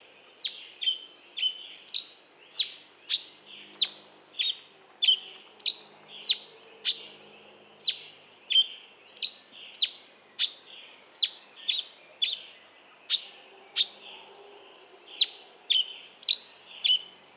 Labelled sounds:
Scarlet-rumped Tanager (Ramphocelus passerinii)
- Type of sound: song
- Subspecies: passerinii
- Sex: male
- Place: Cahuita, Limón Province, Costa Rica
- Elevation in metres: 10
- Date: 2018-02-27 06:30